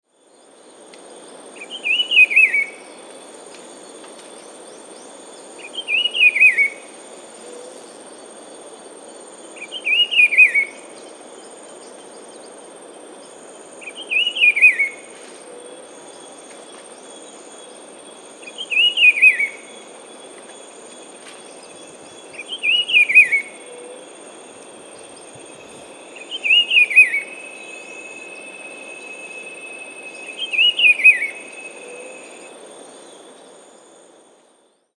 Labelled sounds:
Rufous-browed Peppershrike (Cyclarhis gujanensis)
- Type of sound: song
- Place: Papaïchton, Abattis Kottica, French Guiana
- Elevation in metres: 50
- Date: 2011-09-08